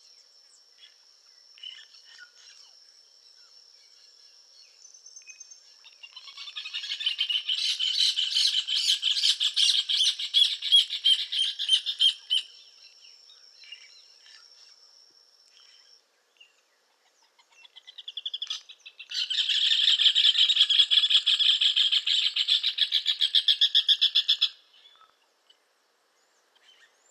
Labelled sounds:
Rufous Hornero (Furnarius rufus)